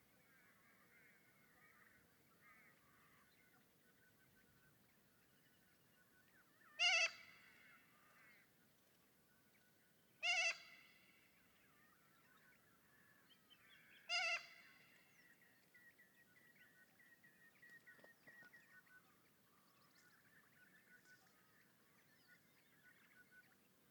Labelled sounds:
Little Corella (Cacatua sanguinea)
- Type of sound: call